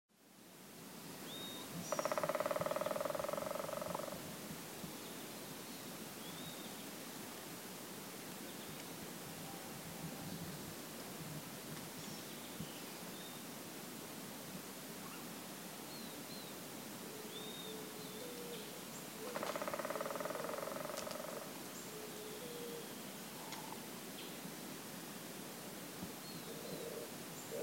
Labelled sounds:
Guayaquil Woodpecker (Campephilus gayaquilensis)
- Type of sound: drumming
- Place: Reserva Natural La Ceiba (Zapotillo - Loja) Cabeza de Toro, Ecuador
- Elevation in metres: 460
- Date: 2014-09-05 07:00